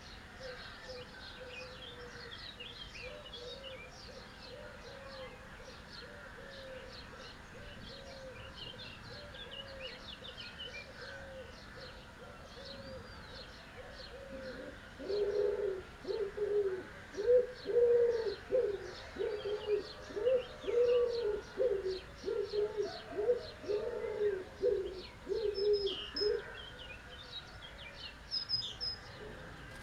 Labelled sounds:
Common Wood Pigeon (Columba palumbus)
- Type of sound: song